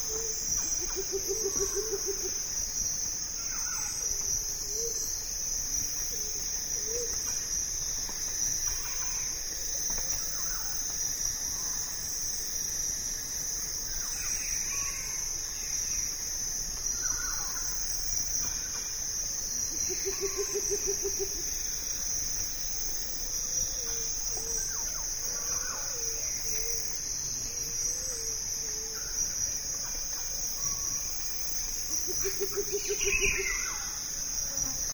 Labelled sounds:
Banggai Fruit Dove (Ptilinopus subgularis)
- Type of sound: song